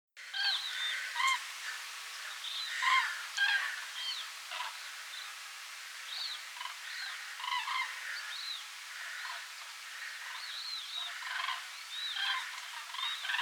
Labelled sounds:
Common Crane (Grus grus)
- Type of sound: flight call, nocturnal flight call
- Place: Kirchstr. 23, Hagenheim/Hofstetten, near Landsberg, Oberbayern, Bayern, Germany
- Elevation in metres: 650
- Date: 2013-10-13 00:53